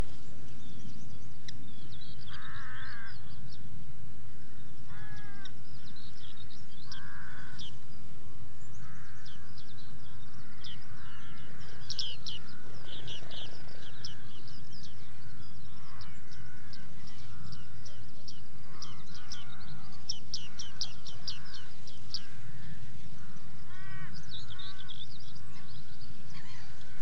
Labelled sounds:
Bearded Reedling (Panurus biarmicus)
- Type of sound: flight call
- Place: Ladys Island Chruch (near Our lady's Island), Wexford, County Wexford, Ireland
- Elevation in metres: 10
- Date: 2022-06-22 6:56